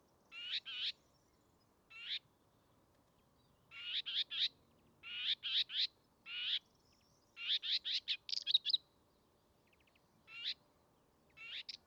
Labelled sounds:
Common Whitethroat (Curruca communis)
- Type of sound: alarm call
- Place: Villepreux, Yvelines, Île-de-France, France
- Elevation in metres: 80
- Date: 2020-04-07 07:00